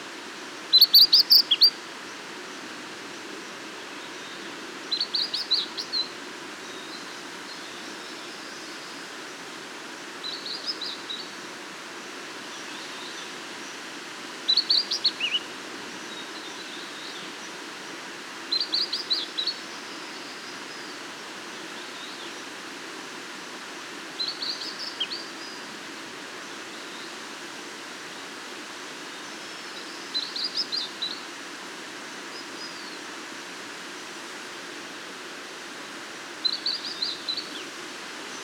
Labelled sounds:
Collared Bush Robin (Tarsiger johnstoniae)
- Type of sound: song